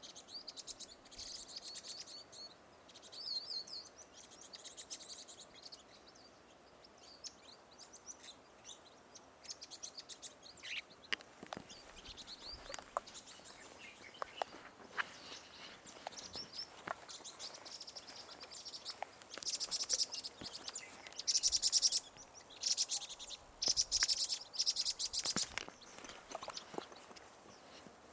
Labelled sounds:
Vinous-throated Parrotbill (Sinosuthora webbiana)
- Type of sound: call